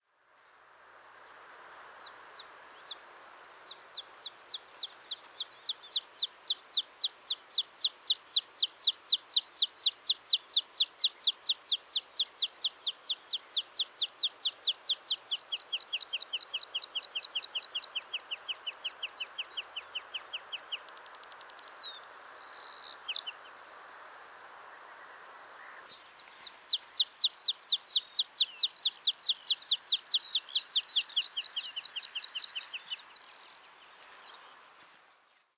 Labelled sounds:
Meadow Pipit (Anthus pratensis)
- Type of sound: song
- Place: Aardlapalu, Kastre Rural Municipality, Tartu maakond, Estonia
- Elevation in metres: 30
- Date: 2021-05-06 07:00